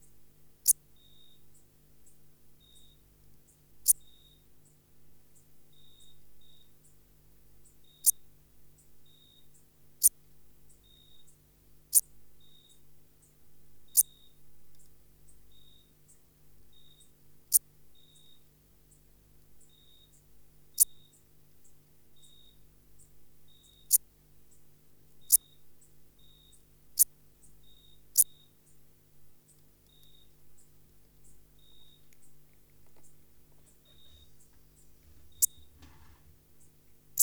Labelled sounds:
Epirus Marbled Bush-cricket (Eupholidoptera epirotica)
- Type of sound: calling song